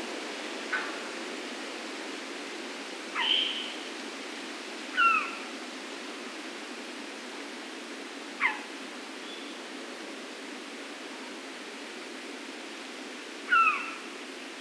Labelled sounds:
Australian Owlet-nightjar (Aegotheles cristatus)
- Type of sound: call